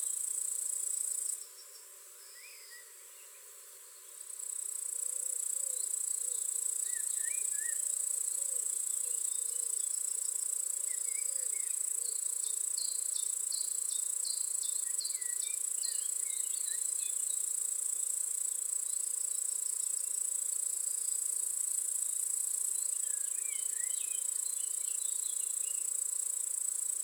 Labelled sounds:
Common Chiffchaff (Phylloscopus collybita)